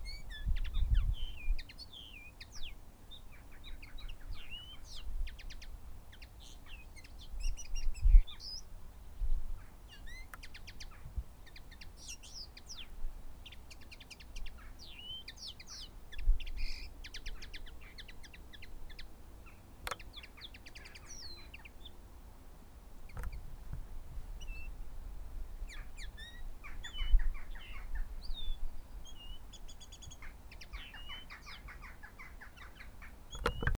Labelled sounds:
Common Linnet (Linaria cannabina)
- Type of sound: song